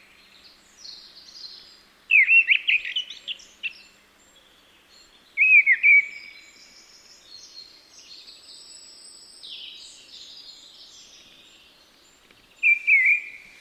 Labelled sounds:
Mistle Thrush (Turdus viscivorus)
- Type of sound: song